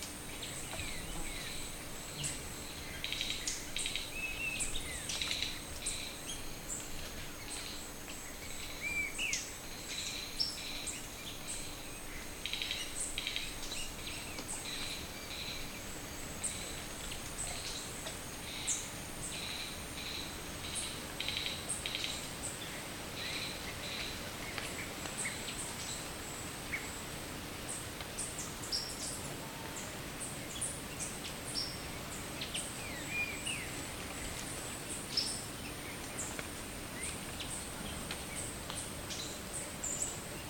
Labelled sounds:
Yellow-crowned Tyrannulet (Tyrannulus elatus)